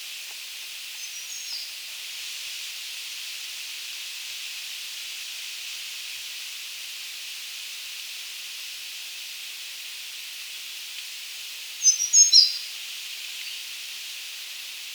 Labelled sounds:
Semicollared Flycatcher (Ficedula semitorquata)
- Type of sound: song
- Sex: male
- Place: Mtskheta-Mtianeti, Georgia
- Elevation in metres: 1500
- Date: 2019-06-06 13:30
- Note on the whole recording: short strophes of a male bird; same bird as XC482905; note the similarity to the song of the Robin that can be heard at the same time, especially in the second half of the recording!